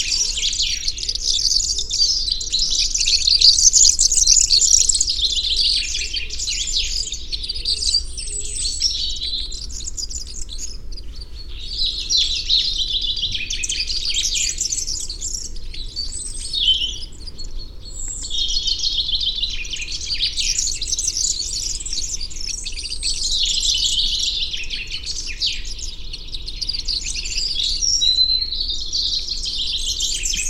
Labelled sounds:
Corn Bunting (Emberiza calandra)